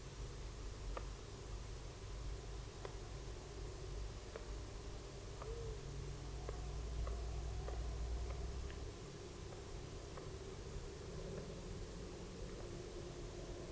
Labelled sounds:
Long-eared Owl (Asio otus)
- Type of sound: song, Wingclapping
- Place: Tjele, Viborg Municipality, Central Denmark Region, Denmark
- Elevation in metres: 10
- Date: 2024-04-23 02:00